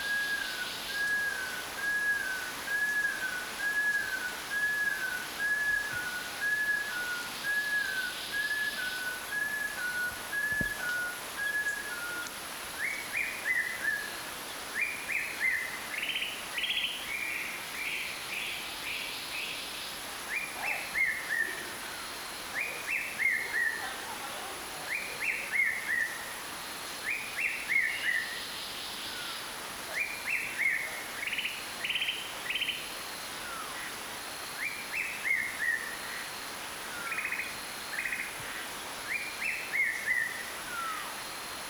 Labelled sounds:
Barred Long-tailed Cuckoo (Cercococcyx montanus)
- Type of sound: song